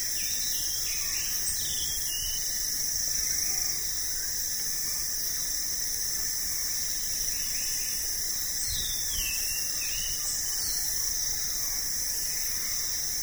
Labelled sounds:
Red-and-black Thrush (Geokichla mendeni)
- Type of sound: song